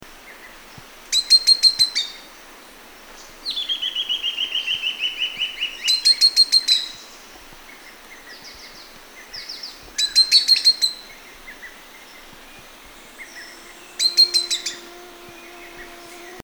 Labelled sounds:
Fork-tailed Tody-Tyrant (Hemitriccus furcatus)
- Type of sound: canto
- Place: Mata do Passarinho, Macarani-BA, Bahia, Brazil
- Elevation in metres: 680
- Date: 2016-09-08 16:55